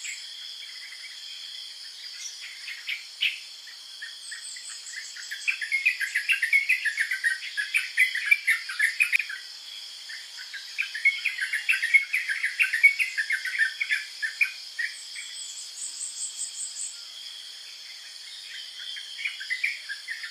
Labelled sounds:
Yellow-vented Bulbul (Pycnonotus goiavier)
- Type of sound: song